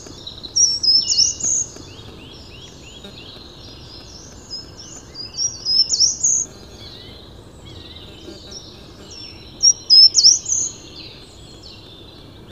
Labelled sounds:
Short-toed Treecreeper (Certhia brachydactyla)
- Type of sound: song
- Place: Baarn, Baarn, Utrecht, Netherlands
- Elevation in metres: 10
- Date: 2021-03-21 07:15